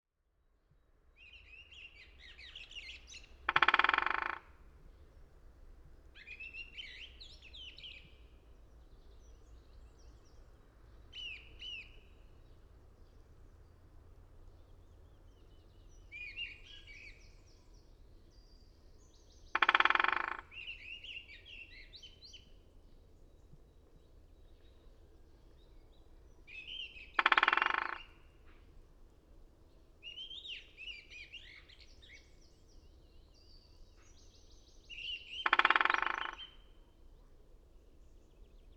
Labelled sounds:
Great Spotted Woodpecker (Dendrocopos major)
- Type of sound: drumming
- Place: La Moraña (near Arévalo), Ávila, Castilla y León, Spain
- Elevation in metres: 800
- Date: 2022-03-06 11:00